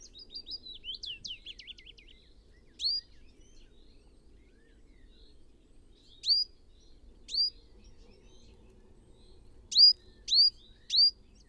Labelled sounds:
Coal Tit (Periparus ater)
- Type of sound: call
- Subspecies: britannicus
- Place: Ryedale District, (near West Lutton), North Yorkshire, England, United Kingdom
- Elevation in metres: 100
- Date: 2019-05-01 07:45